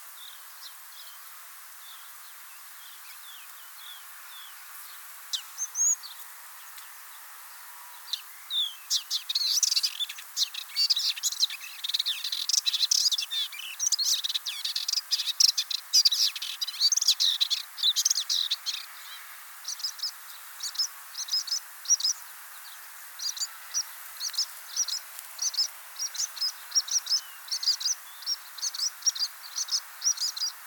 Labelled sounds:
Melodious Warbler (Hippolais polyglotta)